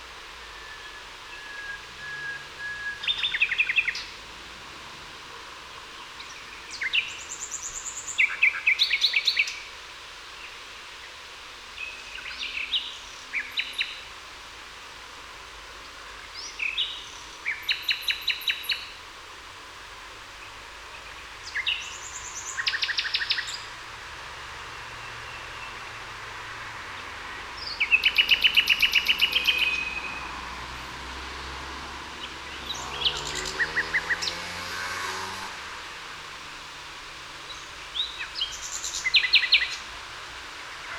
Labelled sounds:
Common Nightingale (Luscinia megarhynchos)
- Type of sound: song